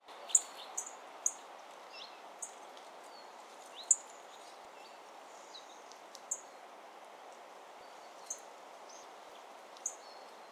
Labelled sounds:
Rustic Bunting (Emberiza rustica)
- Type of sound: call
- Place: Sönnerstgrundet, Umeå, Västerbottens län, Sweden
- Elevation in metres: 0
- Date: 2018-08-18 08:00